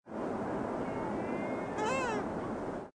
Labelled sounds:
Yellow-legged Gull (Larus michahellis)
- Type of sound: call
- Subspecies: atlantis
- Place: Montaña Clara, Lanzarote, Las Palmas, Canary Islands, Spain
- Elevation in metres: 200
- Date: 2020-01-30 07:00